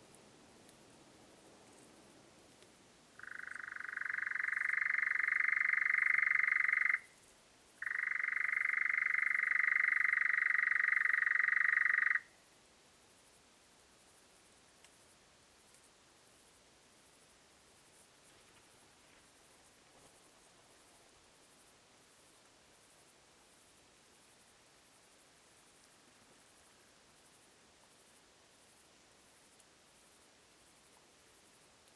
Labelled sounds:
European Nightjar (Caprimulgus europaeus)